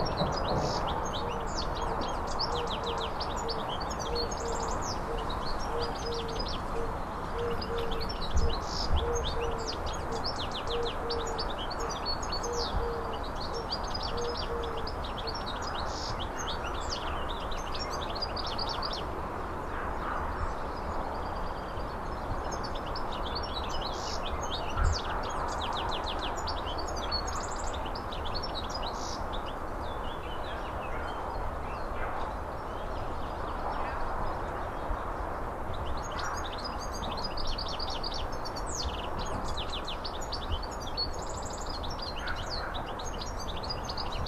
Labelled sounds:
European Goldfinch (Carduelis carduelis)